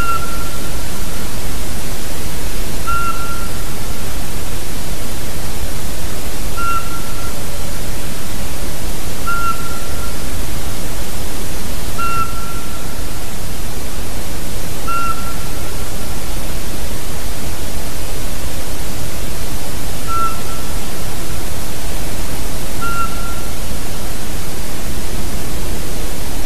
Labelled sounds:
Eurasian Pygmy Owl (Glaucidium passerinum)